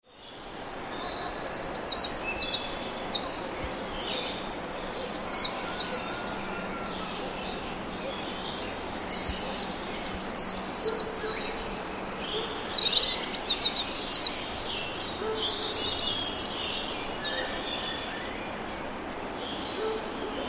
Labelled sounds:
Eurasian Blue Tit (Cyanistes caeruleus)
- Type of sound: song
- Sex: male
- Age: adult
- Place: Sisalde, Ames, A Coruña, Galicia, Spain
- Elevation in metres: 30
- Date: 2022-01-17 18:00
- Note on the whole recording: Song with a different rhythmic pattern